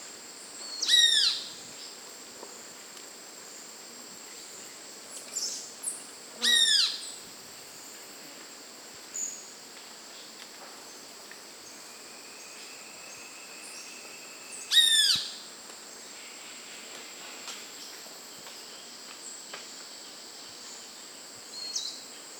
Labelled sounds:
Great Kiskadee (Pitangus sulphuratus)
- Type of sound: call
- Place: Reserva Natural Palmarí, Rio Javarí, AM, Brazil
- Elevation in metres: 80
- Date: 2018-09-09 09:00